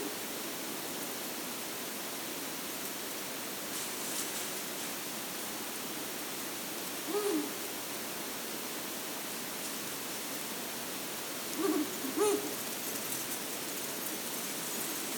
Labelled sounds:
Ural Owl (Strix uralensis)
- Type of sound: male song(compound hooting)